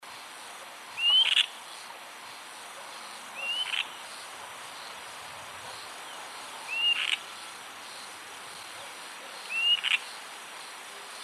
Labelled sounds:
White-tailed Kite (Elanus leucurus)
- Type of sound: alarm call, call, flight call, aggressive call
- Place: Guacuri, Itupeva, São Paulo, Brazil
- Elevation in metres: 800
- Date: 2017-11-09 17:30